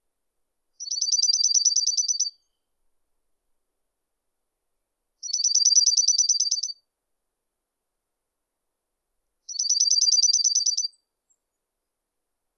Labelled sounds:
Dark-eyed Junco (Junco hyemalis)
- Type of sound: song